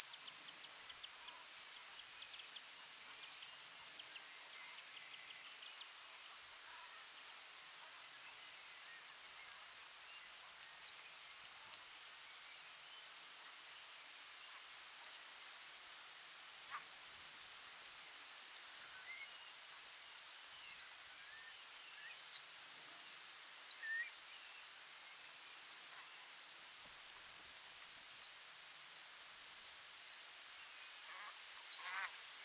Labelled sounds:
Common Chiffchaff (Phylloscopus collybita)
- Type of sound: call
- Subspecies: tristis
- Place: Schiermonnikoog, Schiermonnikoog, Friesland, Netherlands
- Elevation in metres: 0
- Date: 2014-10-14 15:00
- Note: Typical grey tristis. Black legs/feet & bill. Whitish underparts, supercilium and rather clear wingbar